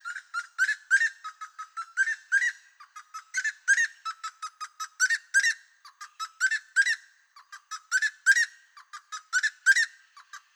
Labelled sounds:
Russet-naped Wood Rail (Aramides albiventris)
- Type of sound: call, duet
- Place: UJAT Las Puertas, Centro, Tabasco, Mexico
- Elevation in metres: 10
- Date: 2023-11-15 06:36